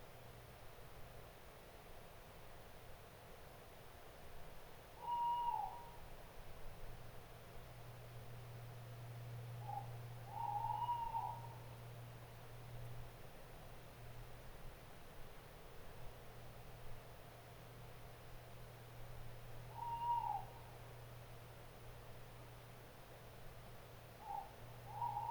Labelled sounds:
Tawny Owl (Strix aluco)